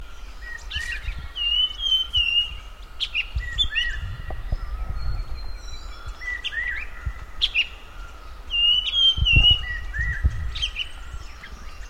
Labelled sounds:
Rusty-fronted Barwing (Actinodura egertoni)
- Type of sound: song
- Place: Lama Camp, Arunachal Pradesh, India
- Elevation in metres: 2100
- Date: 2011-03-23 10:00